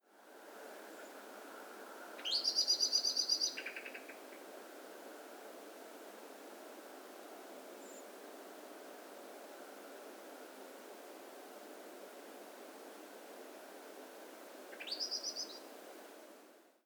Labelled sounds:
Common Blackbird (Turdus merula)
- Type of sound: call, flight call, nocturnal flight call
- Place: Tychy Hetmańska (near Tychy), Tychy, śląskie, Poland
- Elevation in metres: 260
- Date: 2020-03-06 04:24